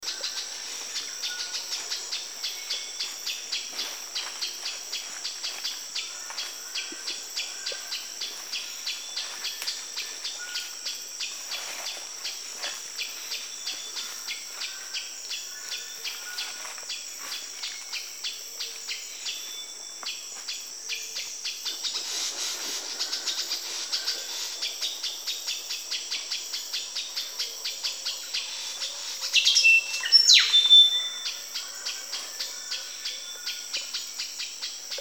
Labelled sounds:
White-bellied Thicket Fantail (Rhipidura leucothorax)
- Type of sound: call, song
- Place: Nimbokrang, Jayapura, Papua, Indonesia
- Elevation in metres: 49
- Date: 2019-08-14 8:52